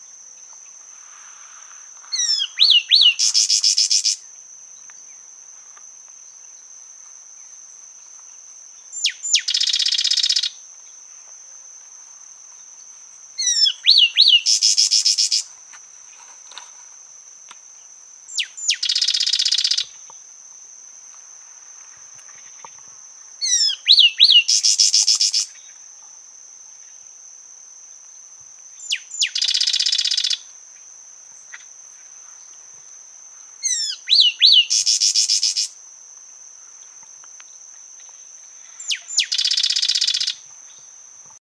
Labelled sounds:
Zapata Wren (Ferminia cerverai)
- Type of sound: song